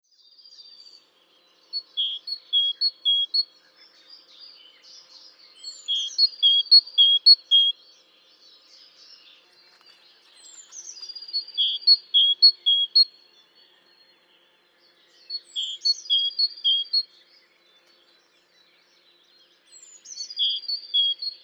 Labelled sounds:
Great Tit (Parus major)
- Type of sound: song
- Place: Källedalen, Fröstorp, Tibro, Västergötland, Sweden
- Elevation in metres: 140
- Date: 2018-05-18 04:27